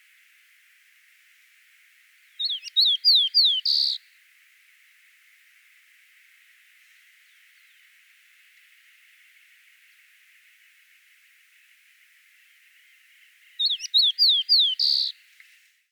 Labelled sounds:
Rufous-collared Sparrow (Zonotrichia capensis)
- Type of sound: song